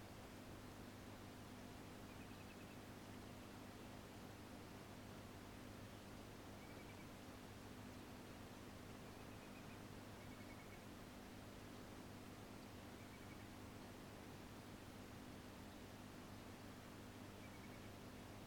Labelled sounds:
Eurasian Whimbrel (Numenius phaeopus)
- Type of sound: nocturnal flight call